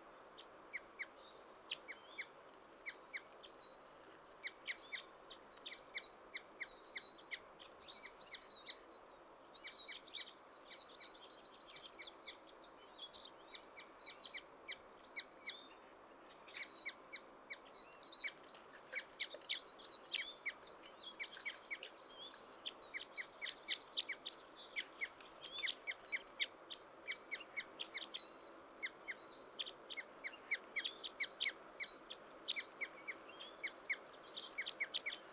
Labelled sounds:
Red Crossbill (Loxia curvirostra)